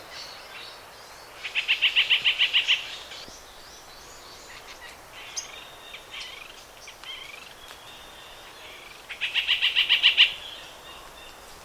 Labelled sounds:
Pied Triller (Lalage nigra)
- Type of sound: song
- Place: Mantanani Resort, Pulau Mantanani Besar, Sabah, Borneo, Malaysia
- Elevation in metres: 20
- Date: 2013-08-27 11:00